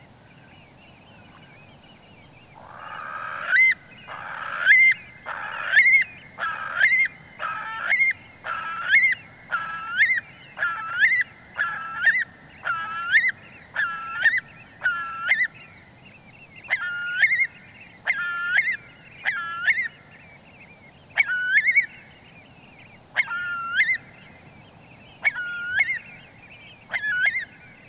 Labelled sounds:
Eurasian Curlew (Numenius arquata)
- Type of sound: call
- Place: Ireland (near Ballyvoge), Cork, County Cork, Ireland
- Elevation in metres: 50
- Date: 2021-08-13 02:00